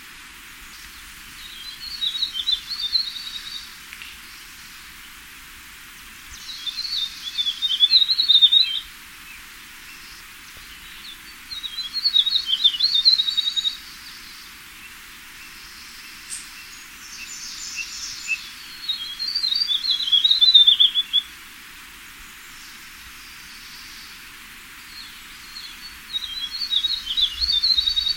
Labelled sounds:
Slaty-backed Flycatcher (Ficedula erithacus)
- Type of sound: song
- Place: Jiuzhaigou, China
- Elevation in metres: 2300
- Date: 2015-05-29 10:30